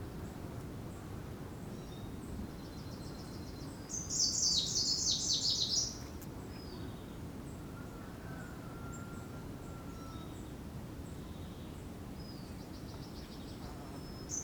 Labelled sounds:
Greenish Warbler (Phylloscopus trochiloides)
- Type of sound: song